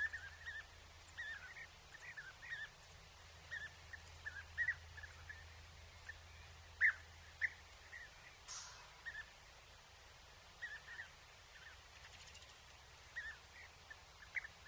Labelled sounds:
European Bee-eater (Merops apiaster)